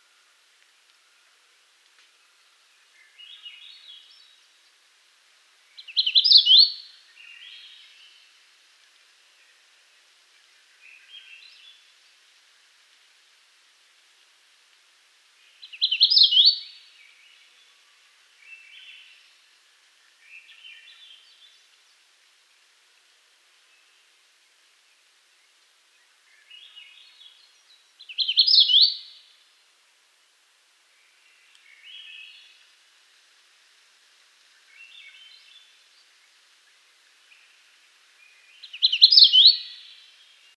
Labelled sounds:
Magnolia Warbler (Setophaga magnolia)
- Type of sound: song